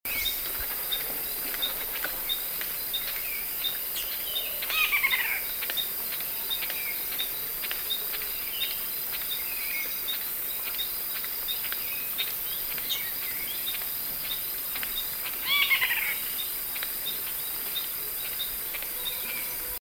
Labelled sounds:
Squirrel Cuckoo (Piaya cayana)
- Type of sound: call
- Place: Serranía Bellavista, La Paz, Bolivia
- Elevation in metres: 1300
- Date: 2019-10-04 10:23